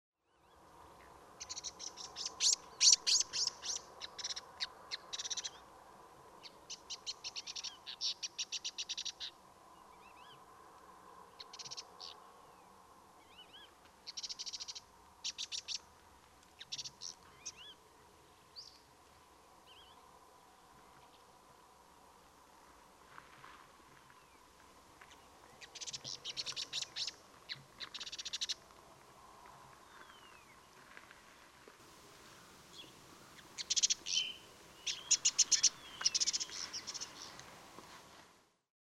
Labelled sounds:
Karoo Scrub Robin (Cercotrichas coryphoeus)
- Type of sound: song
- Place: NE of Calvinia, Northern Cape, South Africa
- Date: 2017-09-20 07:00
- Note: Scolding song